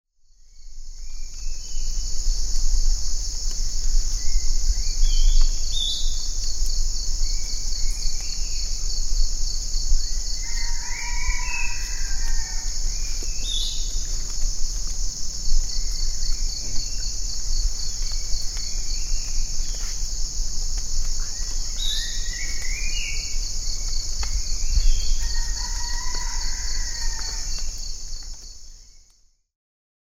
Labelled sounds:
Rusty-breasted Cuckoo (Cacomantis sepulcralis)
- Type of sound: call
- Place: Lasalimu, Kabupaten Buton, Sulawesi Tenggara, Indonesia
- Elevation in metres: 20
- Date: 2016-06-23 06:00